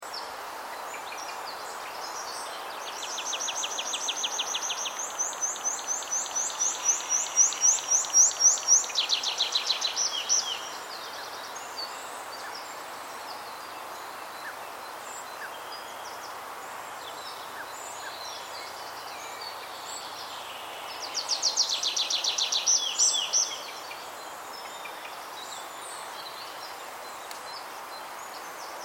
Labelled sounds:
Tree Pipit (Anthus trivialis)
- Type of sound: song
- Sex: male
- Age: adult
- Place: San Vicenzo de Marantes, Busto, Santiago de Compostela, A Coruña, Galicia, Spain
- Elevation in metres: 300
- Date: 2021-04-24 11:30
- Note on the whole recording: HPF 400, song in flight display and song on a low perch